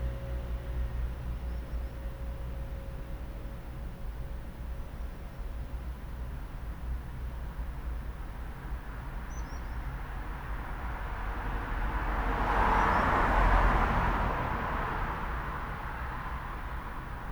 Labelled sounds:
Common Sandpiper (Actitis hypoleucos)
- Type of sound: flight call, nocturnal flight call
- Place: Dresden, Dresden, Sachsen, Germany
- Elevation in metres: 110
- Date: 2019-05-22 00:02
- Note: Nocturnal recording in the city, Olympus LS14